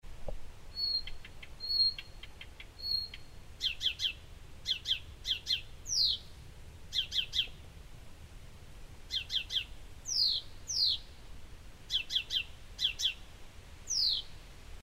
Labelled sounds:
Blyth's Reed Warbler (Acrocephalus dumetorum)
- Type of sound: song
- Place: Minsk, Minski rajon, Minskaja voblasć, Belarus
- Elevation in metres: 200
- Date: 2020-06-03 02:00